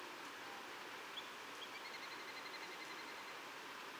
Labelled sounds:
Little Grebe (Tachybaptus ruficollis)
- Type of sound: nocturnal flight call
- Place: Théville, Manche, Normandie, France
- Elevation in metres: 70
- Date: 2020-04-27 02:30